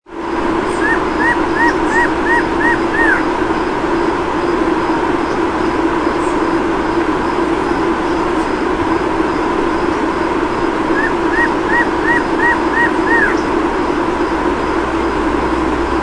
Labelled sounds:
Upland Antshrike (Thamnophilus aroyae)
- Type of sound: song
- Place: Pajchani Track, Puno, Peru
- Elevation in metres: 1200
- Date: 2011-05-25 10:10